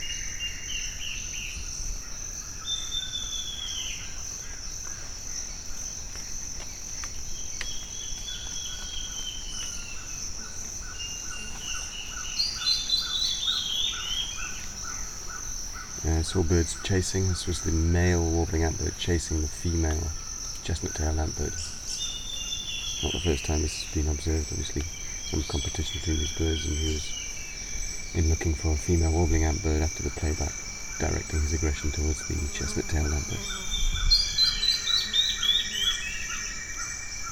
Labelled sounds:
Southern Chestnut-tailed Antbird (Sciaphylax hemimelaena)
- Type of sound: song